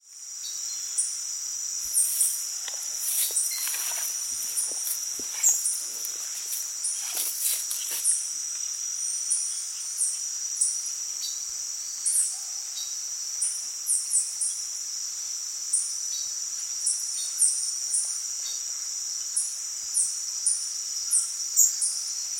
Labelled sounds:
Purple Honeycreeper (Cyanerpes caeruleus)
- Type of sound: song
- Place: Roura, Beauséjour, French Guiana
- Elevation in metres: 110
- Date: 2019-06-02 18:00